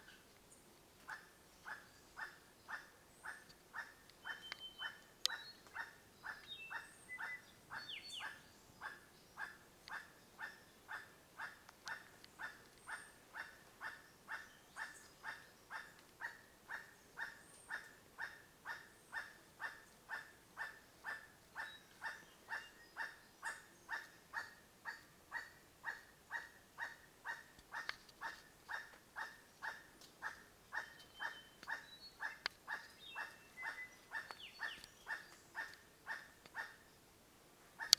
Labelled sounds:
Emerald Toucanet (Aulacorhynchus prasinus)
- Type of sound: call